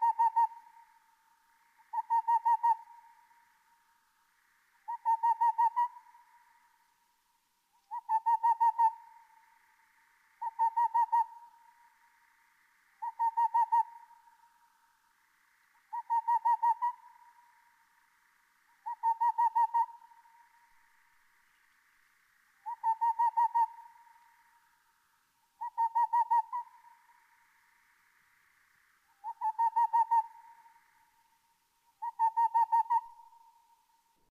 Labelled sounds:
Boreal Owl (Aegolius funereus)
- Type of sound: song